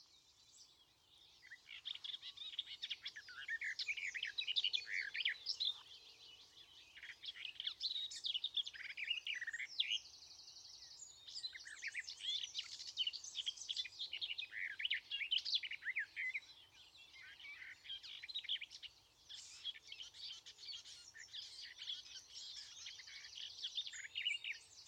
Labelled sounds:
Garden Warbler (Sylvia borin)
- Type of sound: song
- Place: Wicken Fen, Cambridgeshire, England, United Kingdom
- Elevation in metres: 0
- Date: 2020-05-20 07:12